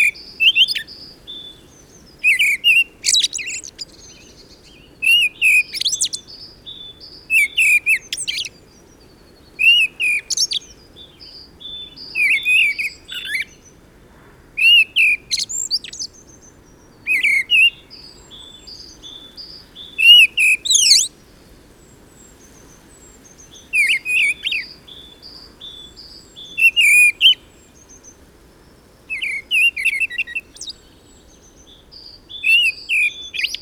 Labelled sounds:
Mistle Thrush (Turdus viscivorus)
- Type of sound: song